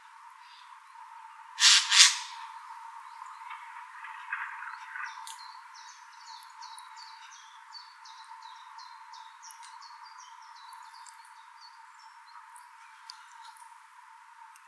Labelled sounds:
Eurasian Jay (Garrulus glandarius)
- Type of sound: call
- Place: Bobingen / Schwettinger -in Bayern, Germany
- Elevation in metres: 516
- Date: 2018-09-28